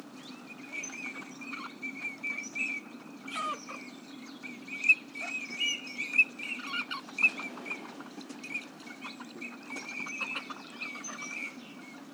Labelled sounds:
Eurasian Teal (Anas crecca)
- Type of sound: call
- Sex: female, male
- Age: adult, juvenile
- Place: Observatoire 1 - Sainte-Marie-du-Mont, Manche, Normandie, France
- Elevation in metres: 0
- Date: 2024-03-06 09:07